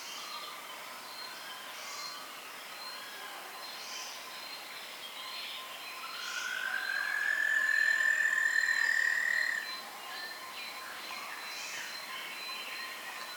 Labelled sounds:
Scaly-throated Honeyguide (Indicator variegatus)
- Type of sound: song